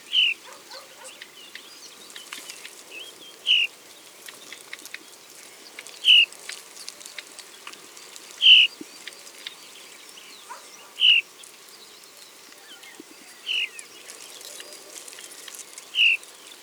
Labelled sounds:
Bluethroat (Luscinia svecica)
- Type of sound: alarm call, call, rolling call
- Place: Les Fosses, Deux-Sèvres, Nouvelle-Aquitaine, France
- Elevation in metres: 60
- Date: 2019-05-05 09:00